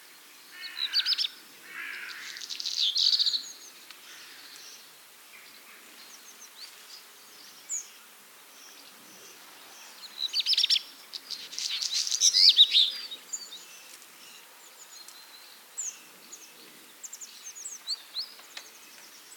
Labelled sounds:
Black Redstart (Phoenicurus ochruros)
- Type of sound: song
- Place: Rodersdorf, Dorneck, Solothurn, Switzerland
- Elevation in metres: 360
- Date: 2022-09-10 08:40